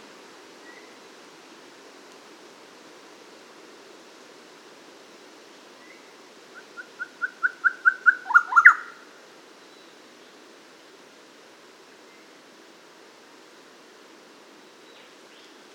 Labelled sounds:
Grey Shrikethrush (Colluricincla harmonica)
- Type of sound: song